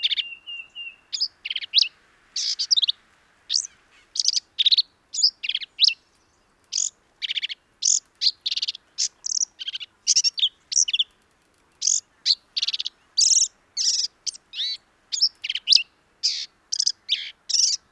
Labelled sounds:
Black-capped Vireo (Vireo atricapilla)
- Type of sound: song